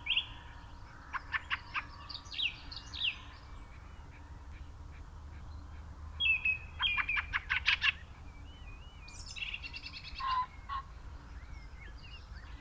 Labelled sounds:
Fieldfare (Turdus pilaris)